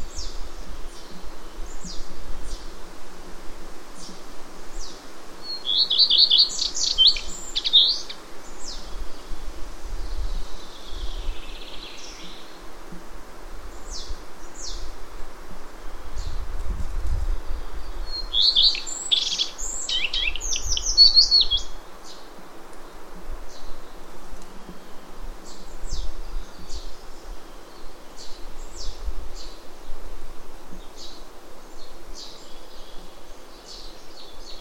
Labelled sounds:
Common Redstart (Phoenicurus phoenicurus)